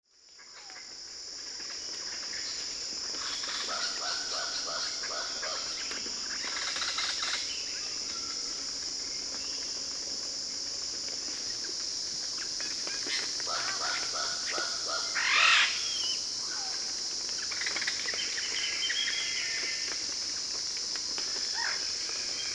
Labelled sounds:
Long-billed Crow (Corvus validus)
- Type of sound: call
- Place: Lolobata National Park, Binagara Halmahera, Indonesia
- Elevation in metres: 190
- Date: 2015-01-03 07:03